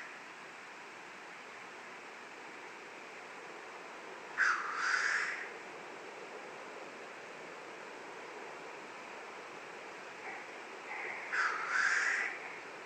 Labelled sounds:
Black Grouse (Lyrurus tetrix)
- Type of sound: song